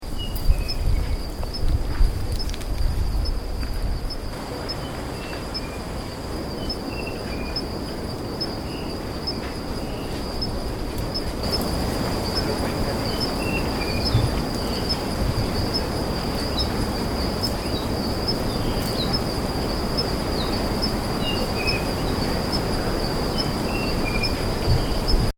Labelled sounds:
Apapane (Himatione sanguinea)
- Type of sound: song
- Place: Pāhoa, Hawaii County, Hawaii, United States
- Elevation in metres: 1200
- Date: 2016-07-01 13:30
- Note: This recording is comprised of three separate segments of the same bird all recorded within 3-4 minutes of each other. Edited out people sounds. The frequency of the call is about right. Recording was done on the walking trail between Thurston Lava Tube and the Kilauea Iki (1959) Crater lookout. Ohia forest. Japanese White-eye common but I cannot match this call to any of the species on the park checklist. [Mystery resolved.] Recorded with Zoom H2N in .wav format; level normalizer applied; converted to mp3